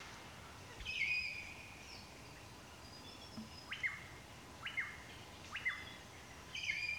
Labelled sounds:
Grey Currawong (Strepera versicolor)
- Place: Tidbinbilla sanctuary, Australian Capital Territory, Australia
- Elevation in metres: 750
- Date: 2020-09-12 09:23